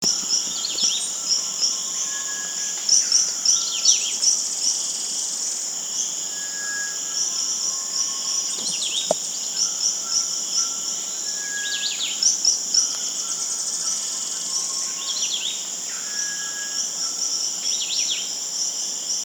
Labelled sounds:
Dusky-capped Greenlet (Pachysylvia hypoxantha)
- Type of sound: song
- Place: Cujubim, Rondônia, Brazil
- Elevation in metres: 110
- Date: 2014-11-05 06:30
- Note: FCF1172 - Fonoteca Casa da Floresta